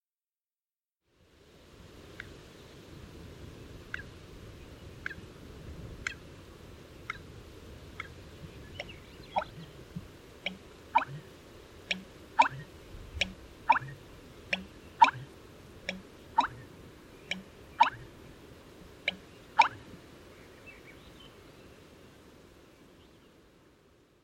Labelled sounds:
American Bittern (Botaurus lentiginosus)
- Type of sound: song
- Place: Fraser-Fort George F, Fraser-Fort George, British Columbia, Canada
- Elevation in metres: 600
- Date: 2018-06-08 08:30
- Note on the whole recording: Bird was calling from the back of a farm field in a cluster of willows near a creek. Some dead air has been removed between calls